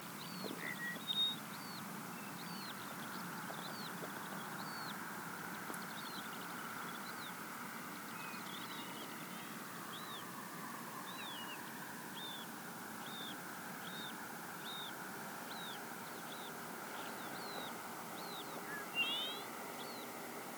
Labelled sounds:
Dupont's Lark (Chersophilus duponti)
- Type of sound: song
- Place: Province de Khénifra, Meknès-Tafilalet, Morocco
- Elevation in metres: 1500
- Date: 2016-04-03 06:00
- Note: ME66. Wind reduction, gap between strophes not cut. Same bird as XC31345